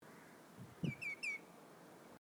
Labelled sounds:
Common Greenshank (Tringa nebularia)
- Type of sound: call
- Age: juvenile
- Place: Road End (near Virkie), Shetland Islands, Scotland, United Kingdom
- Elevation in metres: 0
- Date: 2022-09-26 10:30
- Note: Triple call from juvenile at edge of tidal pool; also gave double call